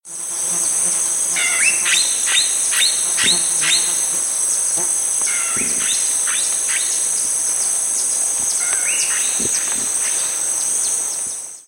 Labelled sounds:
Blue-headed Parrot (Pionus menstruus)
- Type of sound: call, flight call, unusual call
- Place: Roura, Beauséjour, French Guiana
- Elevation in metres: 110
- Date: 2019-09-15 10:30